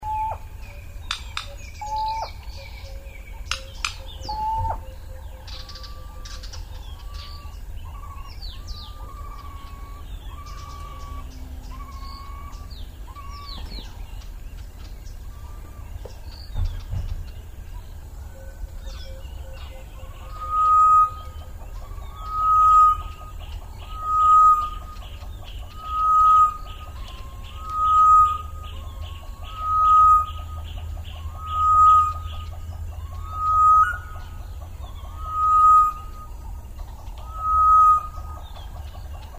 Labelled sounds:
Grey-headed Bushshrike (Malaconotus blanchoti)
- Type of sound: call
- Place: Hoedspruit, South Africa
- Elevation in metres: 512
- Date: 2008-12-11 06:05